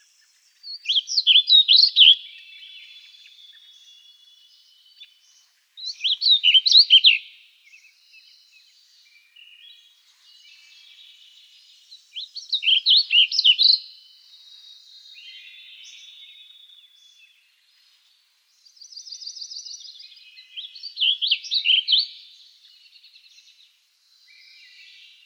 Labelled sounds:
Warbling Vireo (Vireo gilvus)
- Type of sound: song